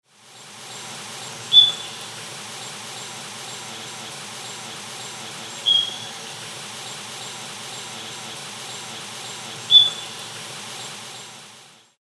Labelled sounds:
Fiery-capped Manakin (Machaeropterus pyrocephalus)
- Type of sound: canto
- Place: Trilha Mata da Lagoa - Carajás, Parauapebas-PA, Pará, Brazil
- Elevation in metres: 680
- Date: 2017-05-10 10:00
- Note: remarks:Macho adulto; habitat:Amazônia - Centro Xingu; recorder:Sony PCM-M10; microphone:Não; volume setting:8.; weather:Ensolarado